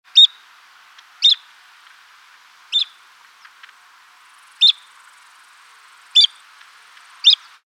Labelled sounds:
Little Tern (Sternula albifrons)
- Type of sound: begging call, call, flight call
- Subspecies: albifrons
- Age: juvenile
- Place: Gmina Baranów (near Baranów), powiat grodziski, Mazowieckie, Poland
- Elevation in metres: 90
- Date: 2021-08-05 16:00
- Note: immature bird attend by adult on the time of migration